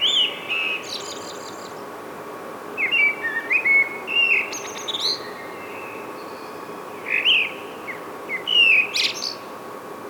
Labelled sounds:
Common Blackbird (Turdus merula)
- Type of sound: song